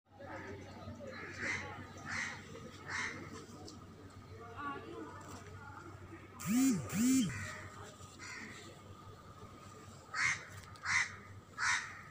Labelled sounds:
House Crow (Corvus splendens)
- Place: Pattoki, Pakistan
- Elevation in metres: 220
- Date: 2020-10-14 12:52